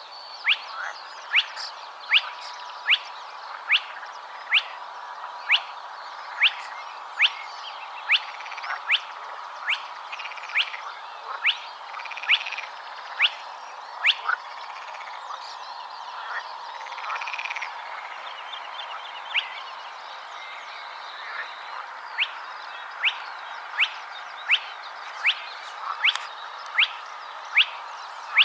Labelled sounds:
Spotted Crake (Porzana porzana)
- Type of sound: song